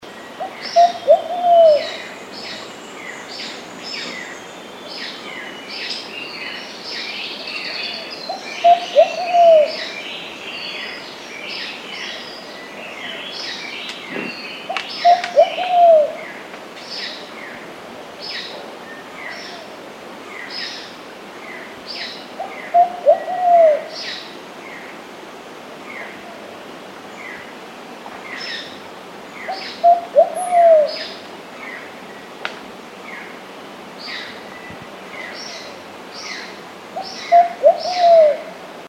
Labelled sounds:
Plumbeous Pigeon (Patagioenas plumbea)
- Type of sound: song
- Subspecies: chapmani
- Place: Tandayapa Valley, Pichincha, Ecuador
- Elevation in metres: 1980
- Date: 2001-02-12 06:30